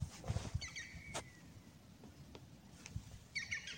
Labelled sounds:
European Green Woodpecker (Picus viridis)
- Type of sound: call, flight call
- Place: Bilje, Općina Bilje, Osječko-baranjska županija, Croatia
- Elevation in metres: 80
- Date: 2020-10-20 09:30